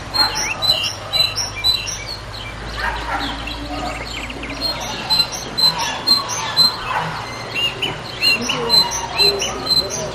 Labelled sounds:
Song Thrush (Turdus philomelos)
- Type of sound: song